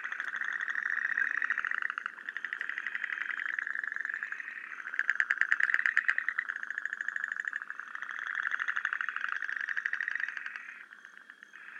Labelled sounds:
Painted Burrowing Frog (Neobatrachus sudelli)
- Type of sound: advertisement call